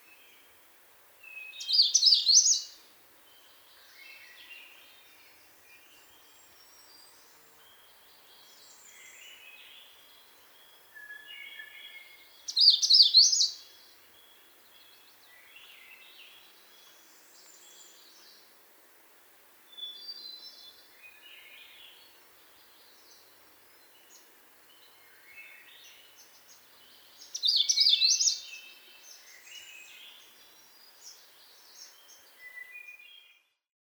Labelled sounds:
Magnolia Warbler (Setophaga magnolia)
- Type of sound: song